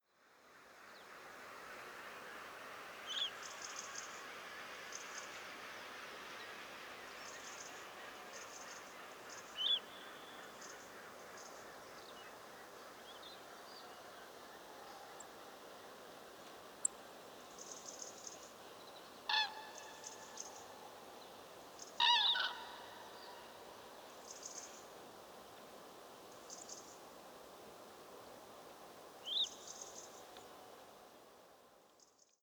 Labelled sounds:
Common Crane (Grus grus)
- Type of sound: nocturnal flight call
- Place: Tarnos, Landes, Nouvelle-Aquitaine, France
- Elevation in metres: 40
- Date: 2021-10-10 06:04